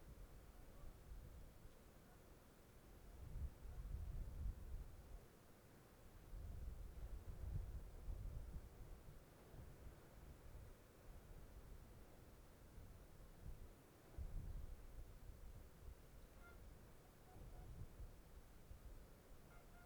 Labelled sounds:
Whooper Swan (Cygnus cygnus)
- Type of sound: nocturnal flight call